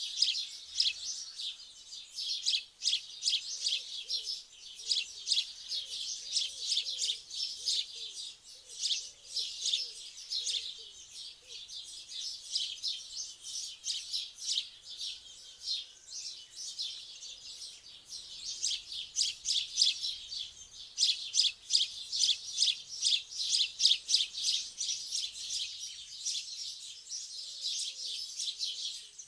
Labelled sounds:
House Sparrow (Passer domesticus)